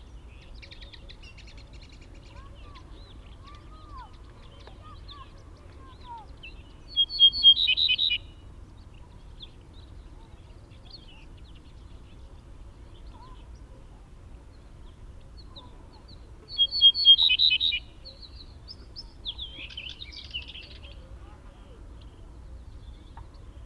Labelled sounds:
Grey-necked Bunting (Emberiza buchanani)
- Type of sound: song